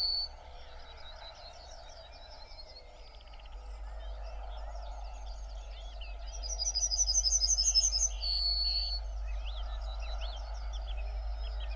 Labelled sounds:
Yellowhammer (Emberiza citrinella)